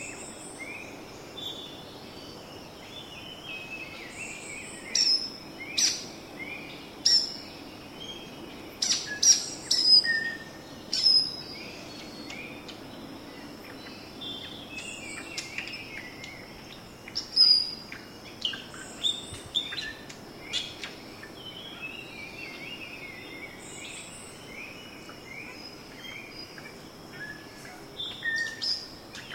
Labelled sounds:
Coleto (Sarcops calvus)
- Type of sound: song